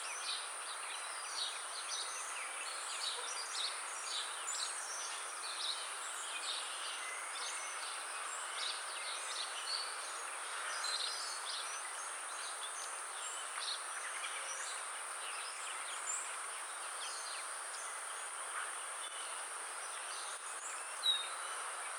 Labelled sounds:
Bronzed Cowbird (Molothrus aeneus)